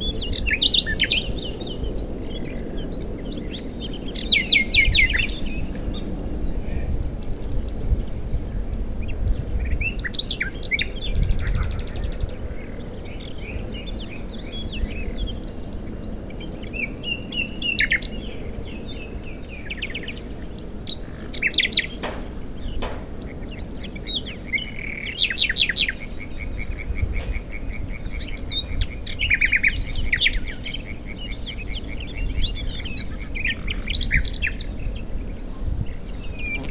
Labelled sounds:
Common Nightingale (Luscinia megarhynchos)
- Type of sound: song